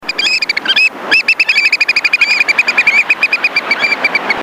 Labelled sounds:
American Oystercatcher (Haematopus palliatus)
- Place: Puerto Viejo, Lima, Peru
- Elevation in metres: 2
- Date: 2004-06-17